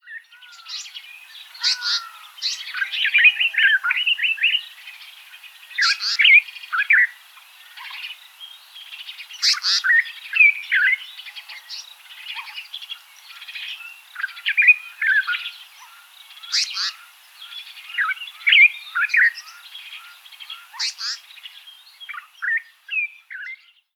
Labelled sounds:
African Paradise Flycatcher (Terpsiphone viridis)
- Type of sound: song
- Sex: female, male
- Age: adult
- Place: City of Matlosana, Southern DC, North West, South Africa
- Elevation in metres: 1400
- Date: 2019-11-18 05:00
- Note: Calling from suburban type growth at entrance to reserve